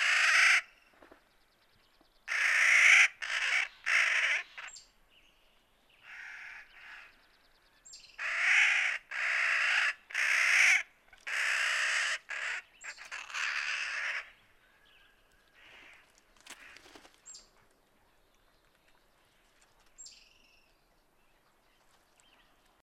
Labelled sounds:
Clark's Nutcracker (Nucifraga columbiana)
- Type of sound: call